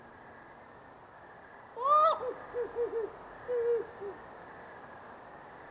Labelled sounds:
Great Horned Owl (Bubo virginianus)
- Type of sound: song
- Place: Lafayette, Boulder, Colorado, United States
- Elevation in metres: 1600
- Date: 2013-10-09 18:40
- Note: In various places in Boulder County, Colorado, USA, during the past few years, I have heard female Great Horned Owls give a loud, nasal bark that sometimes starts off the "traditional" hooting, as here. Is this sequence (nasal bark, then familiar series of hoots) a local meme? Or does it occur more widely?